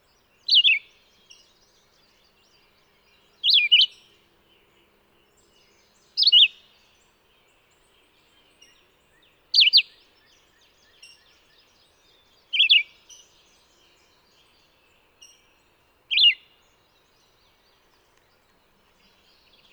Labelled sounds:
Red-eyed Vireo (Vireo olivaceus)
- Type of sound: song